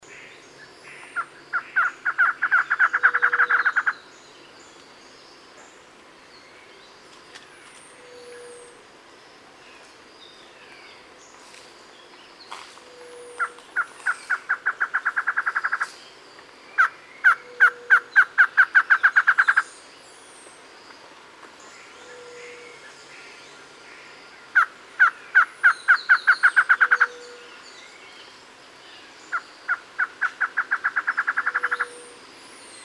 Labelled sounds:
Natterer's Slaty Antshrike (Thamnophilus stictocephalus)
- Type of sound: song
- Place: Serra dos Carajás. Road to dam at iron mine, Brazil
- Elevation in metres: 550
- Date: 2005-10-23 16:45
- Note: secondary terra firme forest - same pair recorded in XC241709 - male in foreground